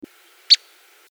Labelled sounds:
Buff-winged Cinclodes (Cinclodes fuscus)
- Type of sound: alarm call
- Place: Valle Challhuaco, Bariloche (PN Nahuel Huapi), Río Negro, Argentina
- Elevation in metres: 1500
- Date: 2015-10-19
- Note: Figure 1d (Lopez-Lanus in press). C. l. BLL476/43